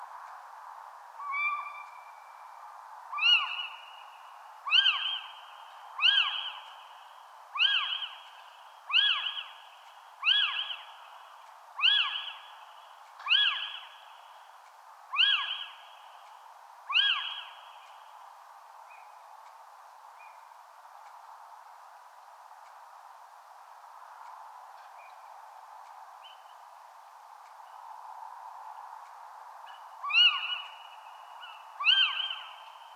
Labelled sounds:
Little Owl (Athene noctua)
- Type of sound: call
- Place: Arrondissement de Compiègne (near Candor), Oise, Hauts-de-France, France
- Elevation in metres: 70
- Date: 2023-02-19 20:43
- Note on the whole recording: Nocmig : enregistreur Zoom H5, micros omnidirectionnels (stéréo), high pass filter 500 Hz Habitat : village, openfields, boisements SNR : 42 dB (ISO/ITU)